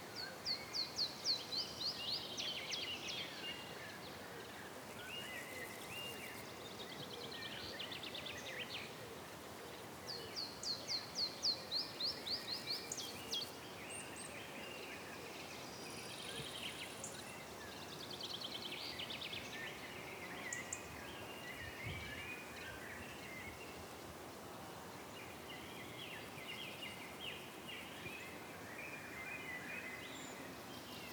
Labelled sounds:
Common Chiffchaff (Phylloscopus collybita)